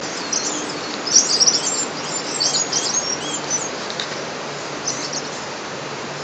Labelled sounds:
Spectacled Parrotlet (Forpus conspicillatus)
- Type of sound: song
- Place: Santa María, Boyacá, Colombia
- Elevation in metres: 800
- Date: 2016-04-21 11:00